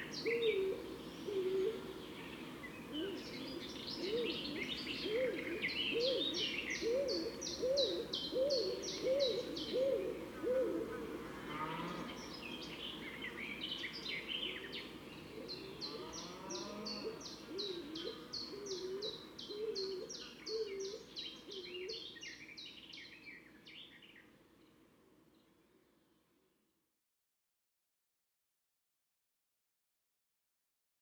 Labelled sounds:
Stock Dove (Columba oenas)
- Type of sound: song